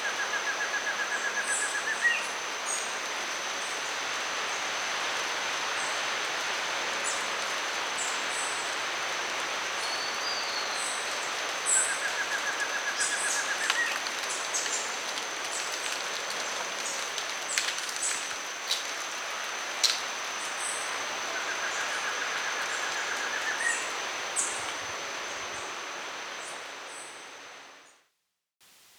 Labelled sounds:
Black-crowned Antshrike (Thamnophilus atrinucha)
- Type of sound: song